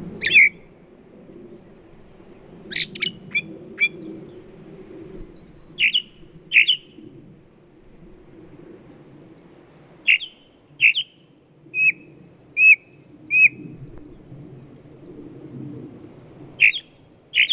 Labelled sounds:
Ring Ouzel (Turdus torquatus)
- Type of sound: song